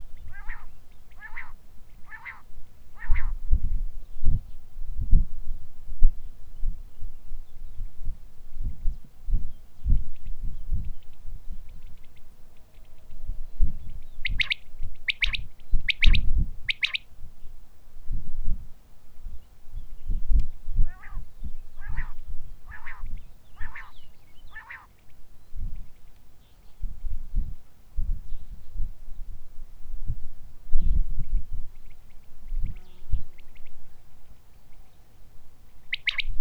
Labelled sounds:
Common Quail (Coturnix coturnix)
- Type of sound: song
- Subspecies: conturbans
- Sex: male
- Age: adult
- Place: Caminho Atrás do Pico, Portugal
- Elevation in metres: 190
- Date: 2023-07-30 18:10